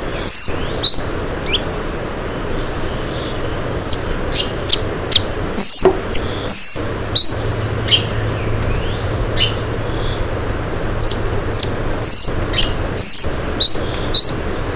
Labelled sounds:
Scaly-breasted Hummingbird (Phaeochroa cuvierii)
- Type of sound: song